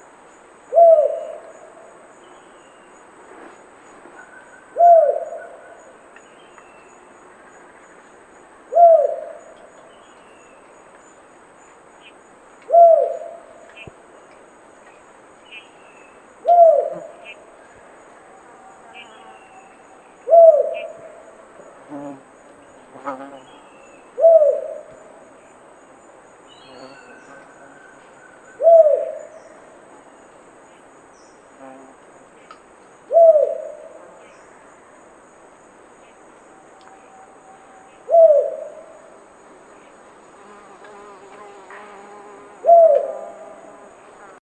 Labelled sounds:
Rufous-winged Ground Cuckoo (Neomorphus rufipennis)
- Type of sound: song